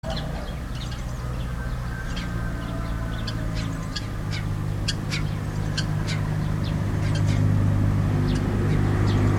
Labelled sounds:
Red-billed Starling (Spodiopsar sericeus)
- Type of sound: call
- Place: Khasan, Khasanskiy rayon, Primorskiy kray, Russian Federation
- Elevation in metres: 30
- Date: 2016-07-09 08:30